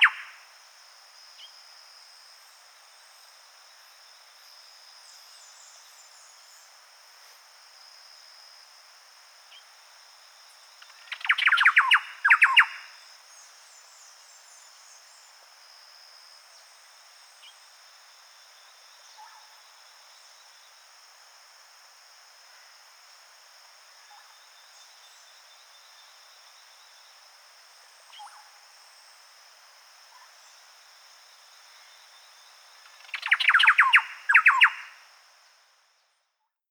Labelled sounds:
Thrush-like Wren (Campylorhynchus turdinus)
- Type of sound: song